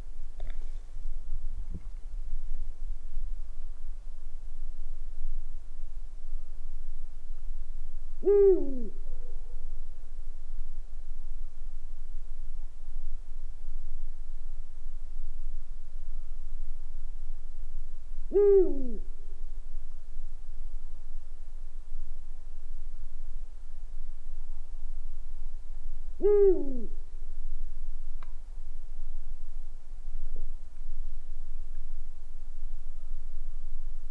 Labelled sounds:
Eurasian Eagle-Owl (Bubo bubo)
- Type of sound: song